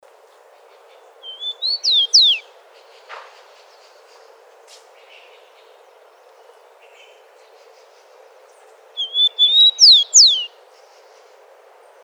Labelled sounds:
Rufous-collared Sparrow (Zonotrichia capensis)
- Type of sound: song
- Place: Londrina State University (near Londrina), Londrina, Parana, Brazil
- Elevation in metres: 600
- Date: 2014-08-11 09:00